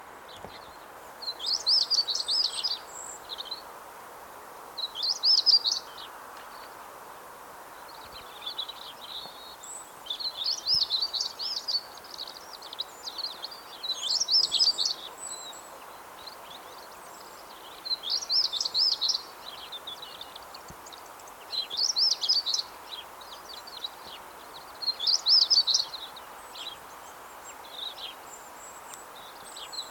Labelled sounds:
European Stonechat (Saxicola rubicola)
- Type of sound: song
- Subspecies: rubicola
- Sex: male
- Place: Therwil, Arlesheim District, Basel-Landschaft, Switzerland
- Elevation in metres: 320
- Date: 2022-03-23 08:30